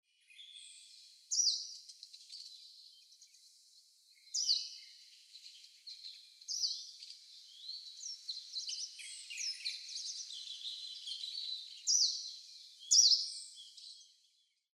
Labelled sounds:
Swinhoe's White-eye (Zosterops simplex)
- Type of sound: call
- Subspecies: simplex
- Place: Tianlin Community, Shanghai, China
- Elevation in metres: 10
- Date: 2022-03-30 06:00